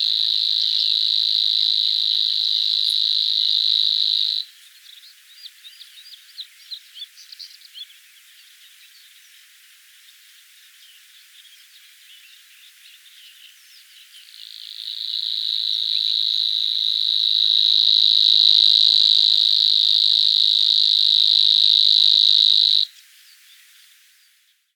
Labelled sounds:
Savi's Warbler (Locustella luscinioides)
- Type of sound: song